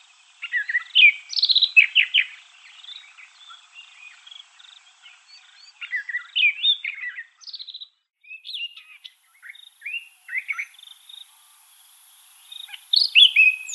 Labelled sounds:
White-throated Robin-Chat (Cossypha humeralis)
- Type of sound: song